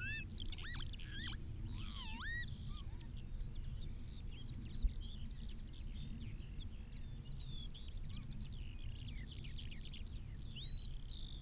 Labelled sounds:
Northern Lapwing (Vanellus vanellus)